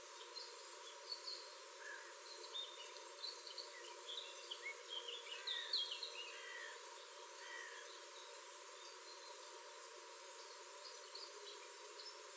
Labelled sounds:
Eurasian Blackcap (Sylvia atricapilla)
- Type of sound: song